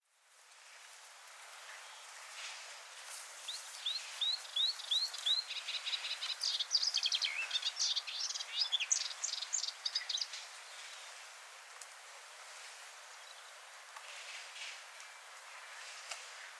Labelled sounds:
Melodious Warbler (Hippolais polyglotta)
- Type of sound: song
- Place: Solihull District (near Hampton in Arden), West Midlands, England, United Kingdom
- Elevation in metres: 100
- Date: 2015-06-12 14:30
- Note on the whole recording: Same bird as recording XC252579. Bird was singing near an organic recycling plant (machinery in the background). A true rarity in the Midlands, this bird attracted quite some regional birders, hence some human disturbance. The song contains some excellent imitations of e.g. Barn Swallow, Long-tailed Tit, Blackbird, and White/Pied Wagtail. Recording was modified slightly: noise removal, high-pass filtering. Natural interval between vocalisations